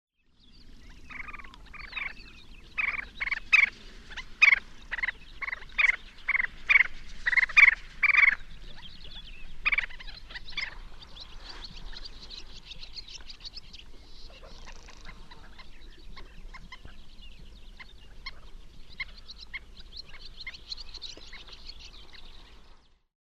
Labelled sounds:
Pallas's Sandgrouse (Syrrhaptes paradoxus)
- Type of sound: call
- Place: Taukum desert, Kazakhstan
- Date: 2023-05-26 06:00